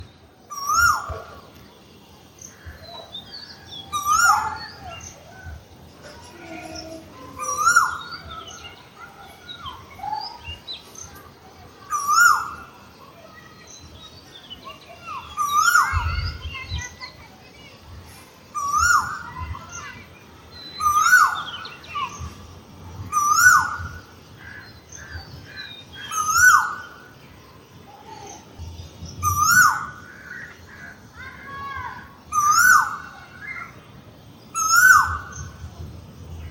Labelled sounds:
Asian Koel (Eudynamys scolopaceus)
- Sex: male
- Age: adult
- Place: Dankuni, Hooghly, West Bengal, India
- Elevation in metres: 10
- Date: 2021-05-06 17:30